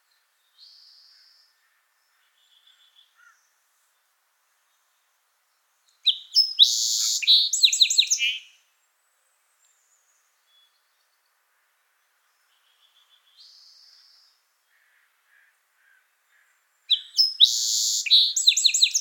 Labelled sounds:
Song Sparrow (Melospiza melodia)
- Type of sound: song